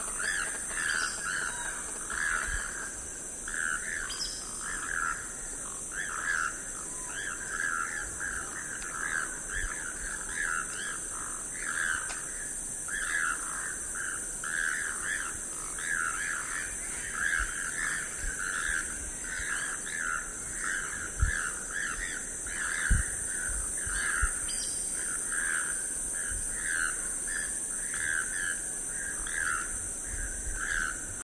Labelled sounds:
Choco Toucan (Ramphastos brevis)
- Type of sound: call